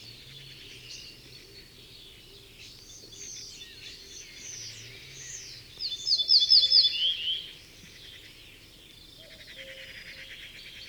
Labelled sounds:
Ortolan Bunting (Emberiza hortulana)
- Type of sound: song